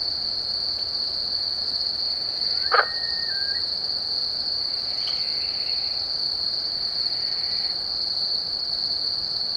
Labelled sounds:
Western Barn Owl (Tyto alba)
- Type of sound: aberrant, flight call
- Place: Albussac, Corrèze, Nouvelle-Aquitaine, France
- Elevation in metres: 440
- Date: 2021-05-20 23:30